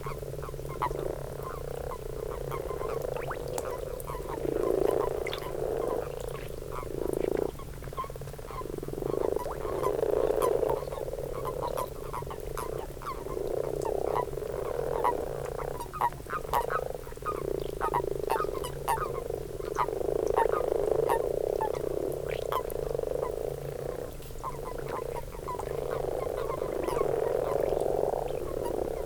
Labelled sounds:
Common Frog (Rana temporaria)
- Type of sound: advertisement call